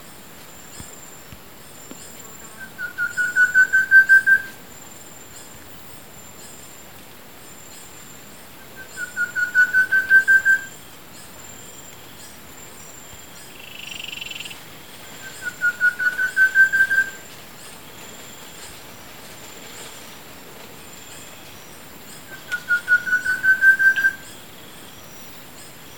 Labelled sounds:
Thicket Antpitta (Hylopezus dives)
- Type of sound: song
- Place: Filo Cerro Murrucucú, Vda La Oscurana. Tierralta, Cordoba., Colombia
- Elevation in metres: 650
- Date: 2021-02-23 15:45